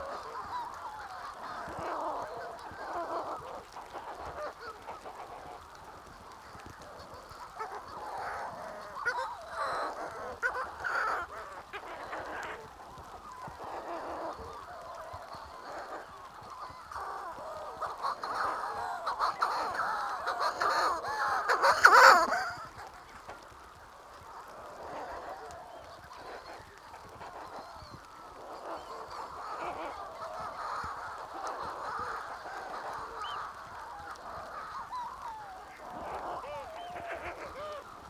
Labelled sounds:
Manx Shearwater (Puffinus puffinus)
- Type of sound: call